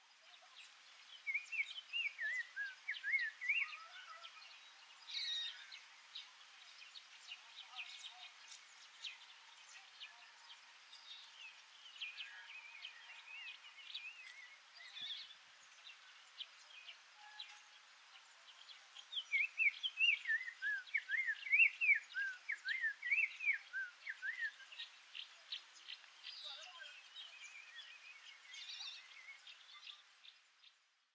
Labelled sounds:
Black-crowned Tchagra (Tchagra senegalus)
- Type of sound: song
- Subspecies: senegalus
- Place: Les Mamelles, Dakar, Senegal
- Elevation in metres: 60
- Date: 2016-09-24 17:30
- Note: Same bird as XC336030